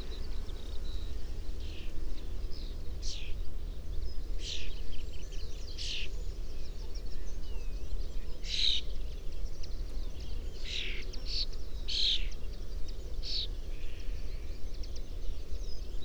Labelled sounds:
Common Starling (Sturnus vulgaris)
- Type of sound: call
- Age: juvenile
- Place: Tacumshin Lake (East End), County Wexford, Ireland
- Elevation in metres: 0
- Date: 2023-05-27 07:00